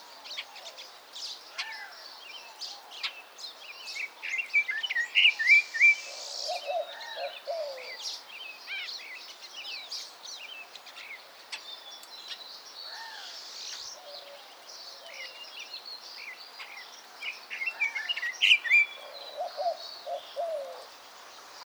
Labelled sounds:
Scott's Oriole (Icterus parisorum)
- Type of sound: song